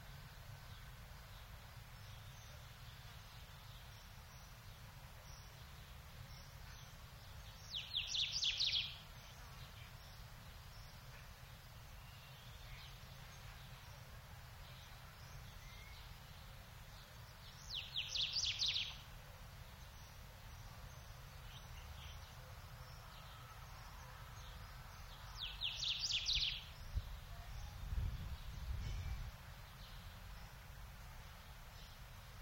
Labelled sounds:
House Bunting (Emberiza sahari)
- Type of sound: song